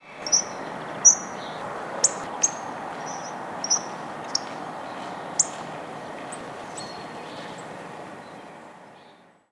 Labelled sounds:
Hawfinch (Coccothraustes coccothraustes)
- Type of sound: call, flight call
- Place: Puotila, Helsinki, Uusimaa, Finland
- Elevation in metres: 10
- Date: 2023-04-08 08:10